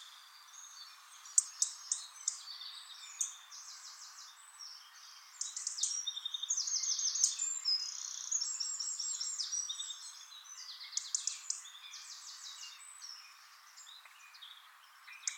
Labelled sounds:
European Robin (Erithacus rubecula)